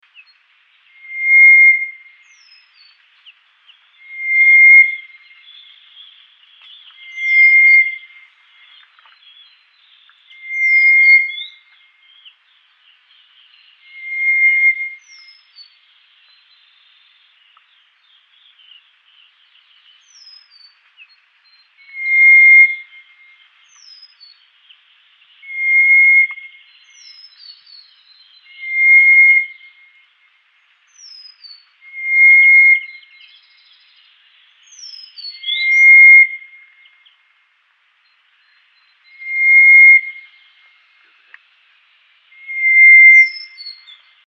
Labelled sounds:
Hook-billed Vanga (Vanga curvirostris)
- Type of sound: song
- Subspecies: curvirostris
- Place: Bemenavika, Madagascar
- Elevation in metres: 1700
- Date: 2012-10-17